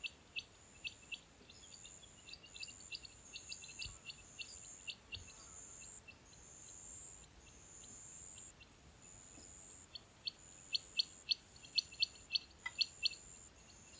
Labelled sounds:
Harlequin Quail (Coturnix delegorguei)
- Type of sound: call